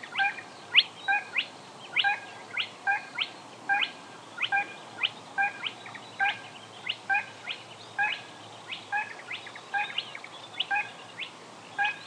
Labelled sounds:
Little Crake (Zapornia parva)
- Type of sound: song